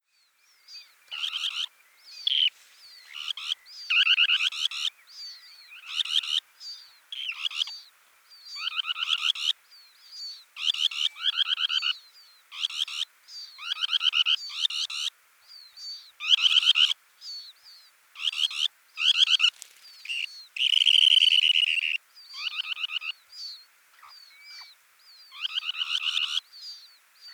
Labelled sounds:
Dunlin (Calidris alpina)
- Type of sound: alarm call, begging call
- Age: juvenile
- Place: Raurejaure, Sweden
- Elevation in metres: 850
- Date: 2014-06-27 21:00
- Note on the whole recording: four chicks with alarming parents, during ringing of chicks